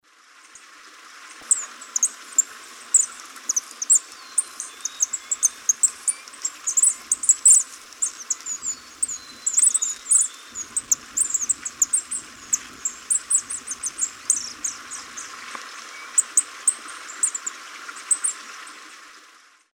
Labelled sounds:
Black-backed Bush Tanager (Urothraupis stolzmanni)
- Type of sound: call, agitated bfeeding calls
- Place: Napo: near Papallacta hot springs, Ecuador
- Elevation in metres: 3250